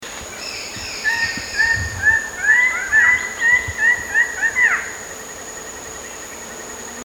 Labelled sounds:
Mouse-colored Antshrike (Thamnophilus murinus)
- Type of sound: song
- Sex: male
- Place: Amajari, State of Roraima, Brazil
- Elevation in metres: 130
- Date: 2019-01-26 07:30